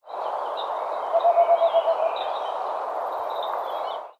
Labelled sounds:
White-throated Screech Owl (Megascops albogularis)
- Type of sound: song
- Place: Abra Patricia road, San Martín, Peru
- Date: 2007-12-29 05:45
- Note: ID certainty 100%. (Archiv. tape 523 side A track 58 seq. A)